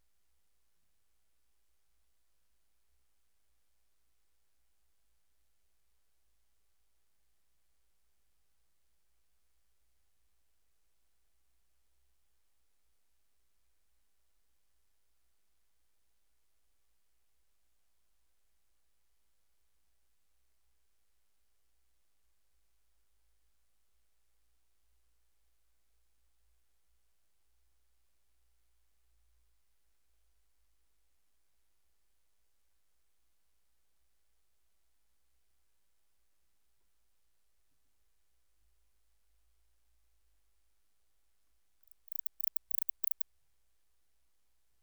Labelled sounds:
Balkan Saw Bush-cricket (Barbitistes yersini)
- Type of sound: calling song